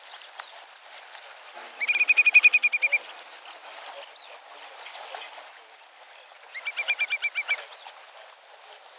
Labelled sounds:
Eurasian Whimbrel (Numenius phaeopus)
- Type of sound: call, flight call
- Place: Rheindelta: Neuer Rhein Mündung, Hard, Vorarlberg, Austria
- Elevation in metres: 400
- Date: 2021-05-12 15:10